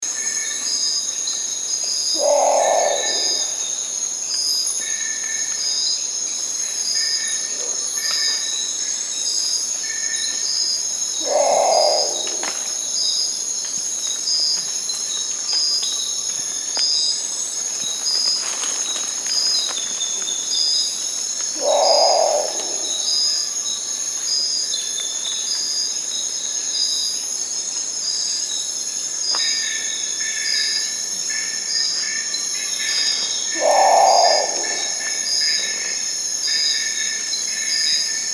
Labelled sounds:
Great Potoo (Nyctibius grandis)
- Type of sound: song
- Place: Jaci-Paraná, Porto Velho, Rondônia, Brazil
- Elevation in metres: 120
- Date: 2012-09-25 05:30